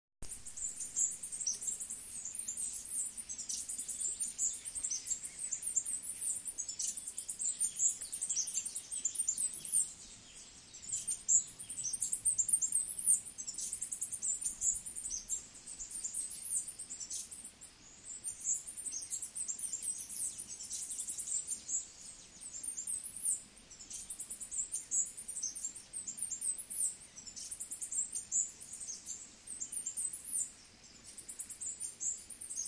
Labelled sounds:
Costa Rican Brushfinch (Arremon costaricensis)
- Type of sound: song
- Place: Centro Biologico Las Quebradas, Costa Rica
- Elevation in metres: 1300
- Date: 2018-08-10 10:30